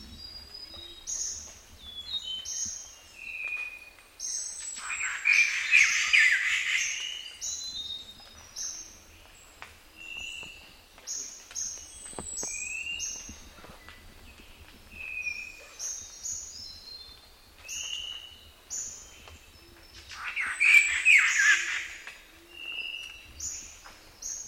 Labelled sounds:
Malia (Malia grata)
- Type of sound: call